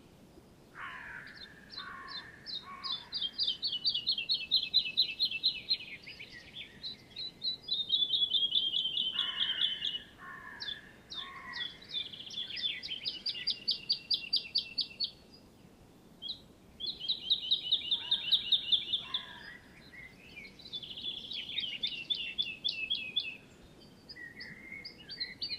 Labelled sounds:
Woodlark (Lullula arborea)
- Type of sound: song